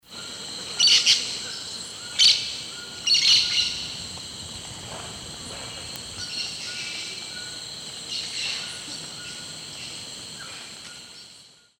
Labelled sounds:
Cobalt-winged Parakeet (Brotogeris cyanoptera)
- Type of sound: flight call
- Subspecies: cyanoptera
- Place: Pastaza: chacra 7 km N Canelos, Ecuador
- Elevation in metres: 700
- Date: 1996-09-17 12:40